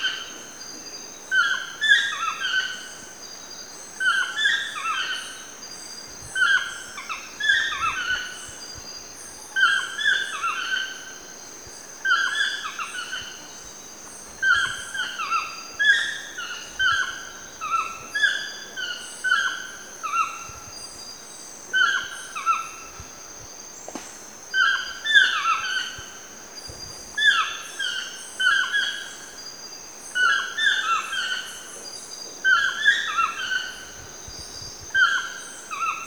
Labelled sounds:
Yellow-throated Toucan (Ramphastos ambiguus)
- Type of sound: song